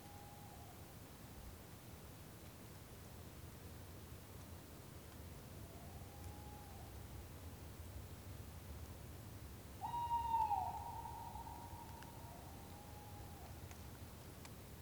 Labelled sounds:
Tawny Owl (Strix aluco)